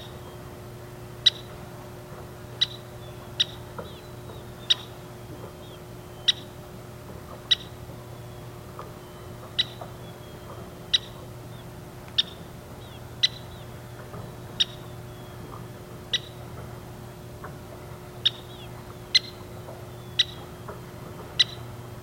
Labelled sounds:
Western Kingbird (Tyrannus verticalis)
- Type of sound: call